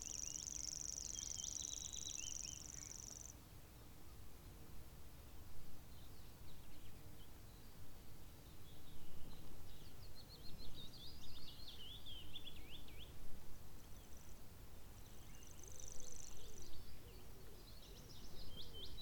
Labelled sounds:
Common Grasshopper Warbler (Locustella naevia)
- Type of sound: song